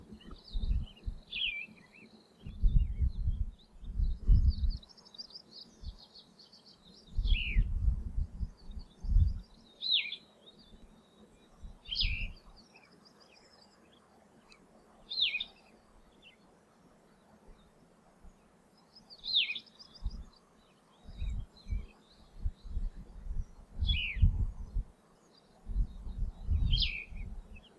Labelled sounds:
Plumbeous Vireo (Vireo plumbeus)
- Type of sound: song
- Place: Little Cottonwood Canyon, Salt Lake County, Utah, United States
- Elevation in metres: 1700
- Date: 2014-06-30 06:00